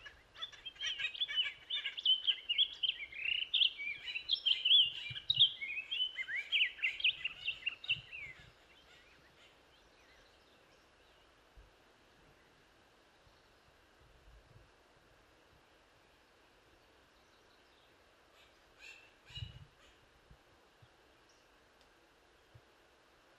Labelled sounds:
Acorn Woodpecker (Melanerpes formicivorus)